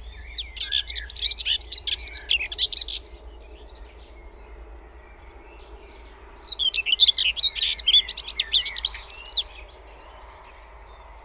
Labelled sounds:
Common Whitethroat (Curruca communis)